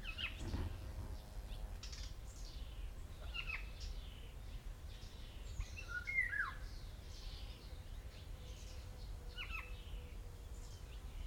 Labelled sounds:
Eurasian Golden Oriole (Oriolus oriolus)